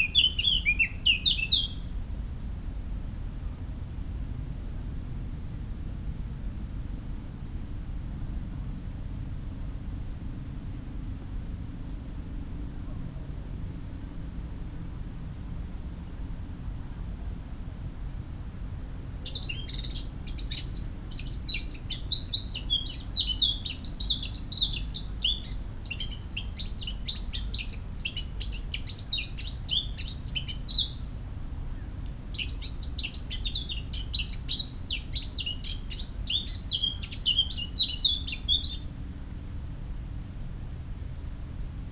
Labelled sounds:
Eurasian Blackcap (Sylvia atricapilla)
- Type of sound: song